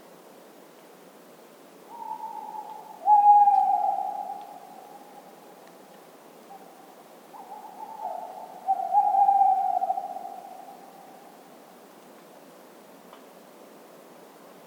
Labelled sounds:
Tawny Owl (Strix aluco)
- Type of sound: song